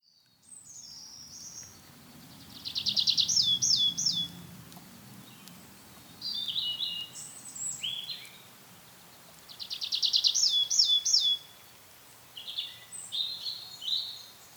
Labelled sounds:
Tree Pipit (Anthus trivialis)
- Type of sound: song
- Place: San Giacomo, TE, Italy
- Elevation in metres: 1100
- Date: 2017-05-13 10:00
- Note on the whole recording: Singing from the top of a beech tree near a clearing